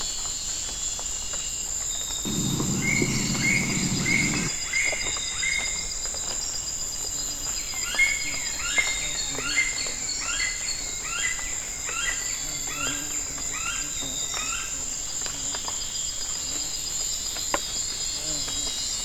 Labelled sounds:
Bar-bellied Woodcreeper (Hylexetastes stresemanni)
- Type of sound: song
- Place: Brazil
- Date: 2009-04-15
- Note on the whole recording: track T2108